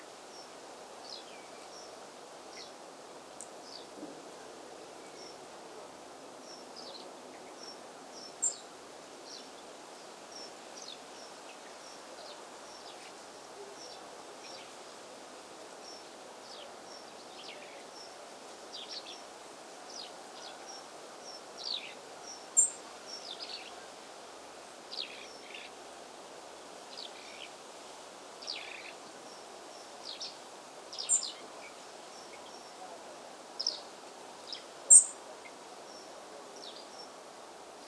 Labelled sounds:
Eurasian Skylark (Alauda arvensis)
- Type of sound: call, flight call
- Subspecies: arvensis
- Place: Knott End-on-Sea, Fylde, Lancashire, England, United Kingdom
- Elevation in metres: 0
- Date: 2017-10-06 09:35